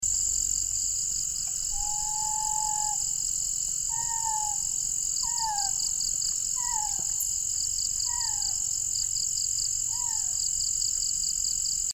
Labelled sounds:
Banggai Scops Owl (Otus mendeni)
- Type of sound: song
- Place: north-east of Kawalu, Peleng (site 2), Indonesia
- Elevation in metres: 50
- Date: 2011-06-25 19:00
- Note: One of a pair in roadside scrub with some taller trees. These calls probably constitute the song - made from a perched position. Very like or the same as the vocalisations heard in flight